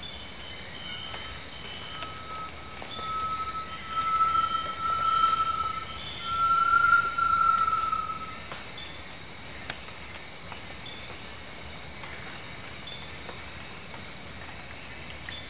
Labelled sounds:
Great Tinamou (Tinamus major)
- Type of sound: song
- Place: Buenaventura, Valle del Cauca, Colombia
- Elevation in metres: 100
- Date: 2017-11-29 17:50